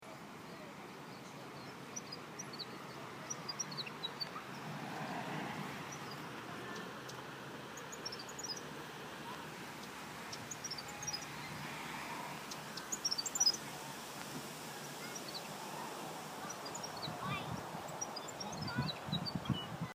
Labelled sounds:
Yellow-rumped Thornbill (Acanthiza chrysorrhoa)
- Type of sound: call, song
- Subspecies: chrysorrhoa
- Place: Quindalup, City of Busselton, Western Australia, Australia
- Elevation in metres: 10
- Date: 2016-07-16 03:30